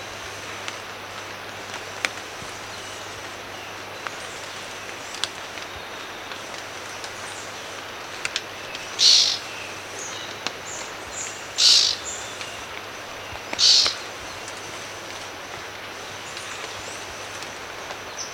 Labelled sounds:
Bay Wren (Cantorchilus nigricapillus)
- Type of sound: alarm call